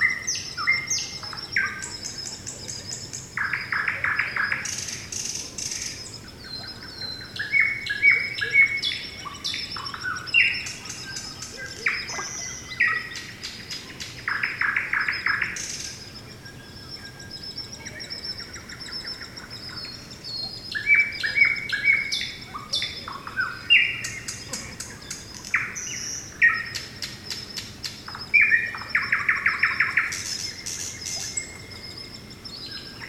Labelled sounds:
Thrush Nightingale (Luscinia luscinia)
- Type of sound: song